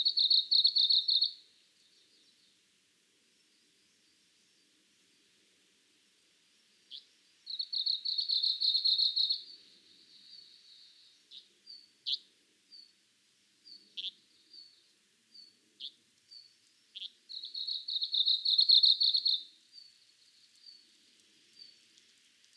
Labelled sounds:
Japanese Leaf Warbler (Phylloscopus xanthodryas)